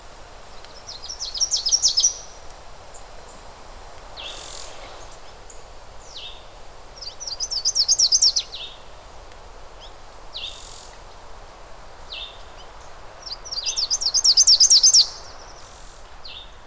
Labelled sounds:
Slate-throated Whitestart (Myioborus miniatus)
- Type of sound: song
- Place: Valle Nacional road, Oaxaca, Mexico
- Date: 2001-03-19 12:00
- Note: ID certainty 100%. (Archiv. tape 124 side B track 16 seq. A)